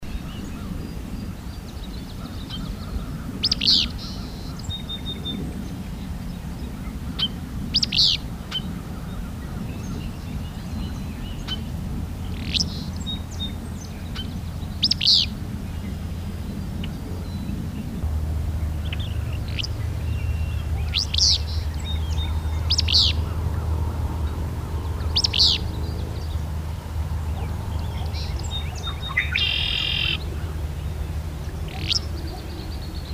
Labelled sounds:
Willow Flycatcher (Empidonax traillii)
- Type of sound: call, song
- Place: Ellicott (near Jamestown), Chautauqua County, New York, United States
- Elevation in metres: 499
- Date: 2014-05-14 07:00
- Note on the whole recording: Also recorded in this audio file is the call and song of the Red-winged Blackbird, Agelaius phoeniceus